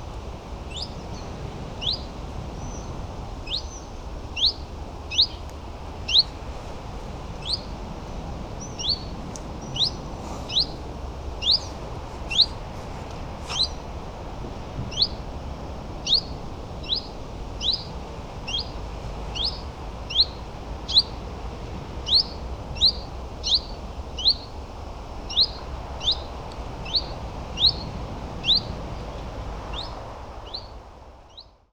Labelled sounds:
Common Chiffchaff (Phylloscopus collybita)
- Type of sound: call